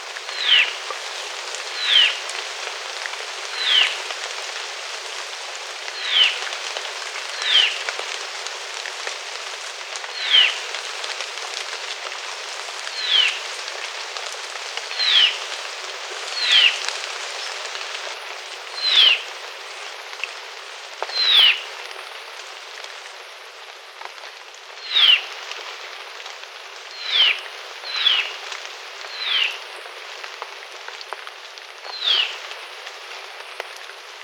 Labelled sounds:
Turquoise Jay (Cyanolyca turcosa)
- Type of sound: call
- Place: Cajanuma, Parque Nacional Podocarpus, Loja., Ecuador
- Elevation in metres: 2800
- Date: 1998-04-01 00:00